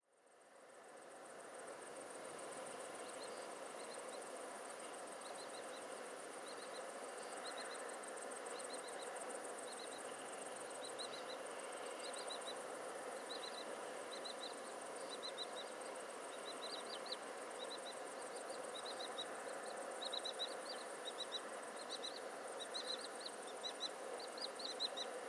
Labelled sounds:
Wood Sandpiper (Tringa glareola)
- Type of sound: nocturnal flight call
- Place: Landsort, Nynäshamn Municipality, Stockholms län, Sweden
- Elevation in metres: 10
- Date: 2023-07-26 01:30